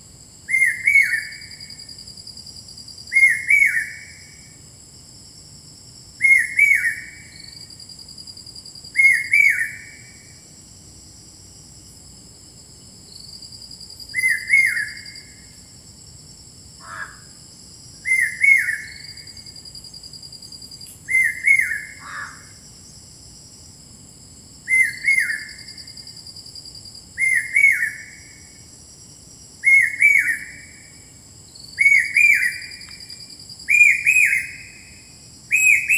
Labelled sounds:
Common Hawk-Cuckoo (Hierococcyx varius)
- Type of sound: call